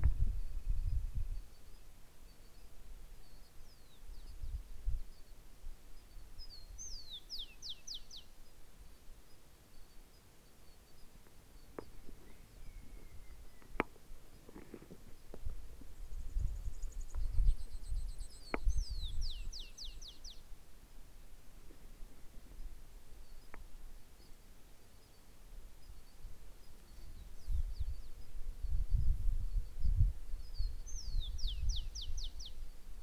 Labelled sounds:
Rufous-collared Sparrow (Zonotrichia capensis)
- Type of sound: song